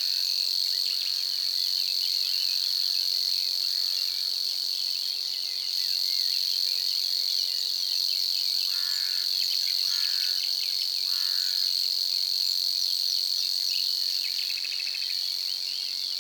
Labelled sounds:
Savi's Warbler (Locustella luscinioides)